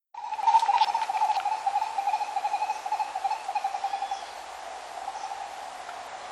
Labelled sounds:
Green Ibis (Mesembrinibis cayennensis)
- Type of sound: flight call, song
- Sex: female, male
- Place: Aeroporto Municipal de Ubatuba/SP - Brazil, Brazil
- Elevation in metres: 0
- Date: 2017-01-25 11:57
- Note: Espécie ainda um pouco rara na cidade de Ubatuba, tendo poucas áreas com registros dentro do município . Este indivíduo estava num minúsculo fragmento de restinga alagada isolado entre o grande bloco urbano , e neste mesmo local a espécie já foi observada outras vezes por mim e outros amigos observadores de aves, indicando o uso do local para forrageamento e alimentação. Nesta gravação a ave emitia seu característico canto em voo, emitido pelo casal . Não há muitos detalhes sobre o clima daquele dia, afinal já se vão muitos dias desde a gravação. Mesma ave da gravação XC420513